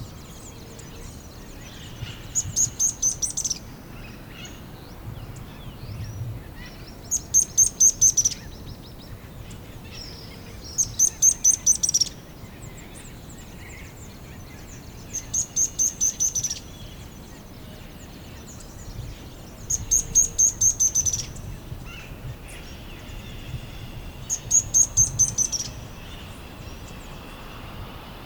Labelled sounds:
Pallid Spinetail (Cranioleuca pallida)
- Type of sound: song